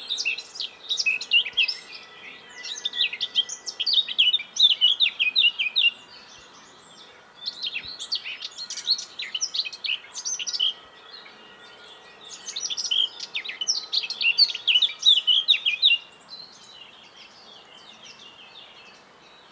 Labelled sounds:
Eurasian Blackcap (Sylvia atricapilla)
- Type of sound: song